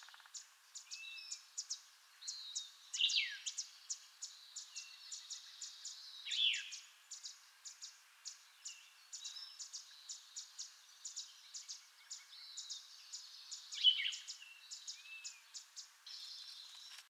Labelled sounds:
Plumbeous Vireo (Vireo plumbeus)
- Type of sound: song